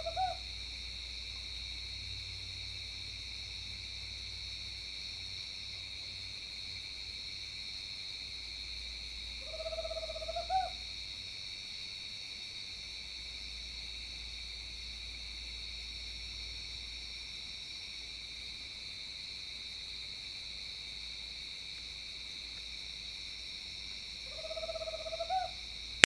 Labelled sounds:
Tropical Screech Owl (Megascops choliba)
- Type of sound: song